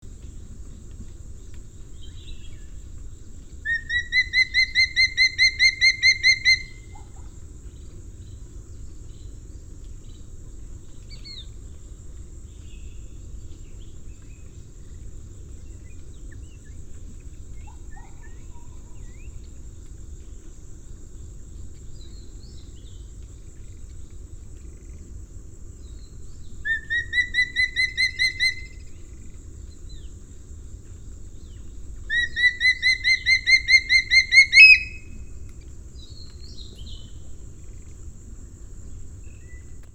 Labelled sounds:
Changeable Hawk-Eagle (Nisaetus cirrhatus)
- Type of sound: call
- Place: Bondla Wildlife Sanctuary, North Goa, Goa, India
- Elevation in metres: 320
- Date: 2009-02-06 09:15